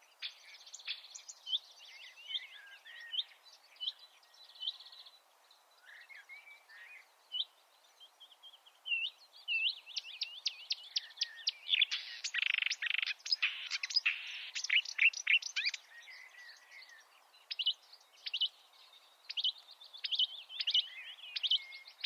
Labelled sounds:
Marsh Warbler (Acrocephalus palustris)
- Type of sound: song